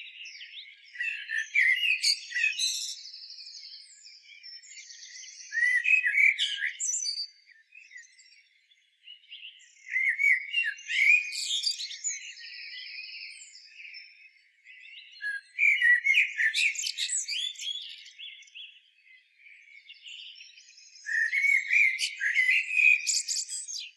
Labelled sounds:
Common Blackbird (Turdus merula)
- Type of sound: song